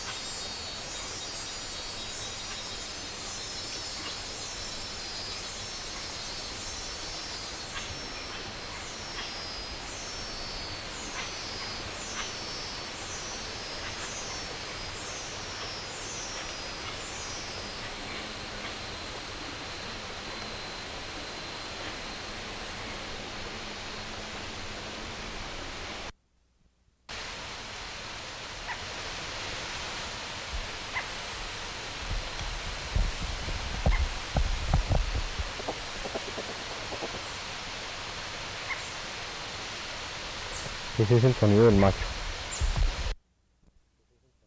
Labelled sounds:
Pompadour Cotinga (Xipholena punicea)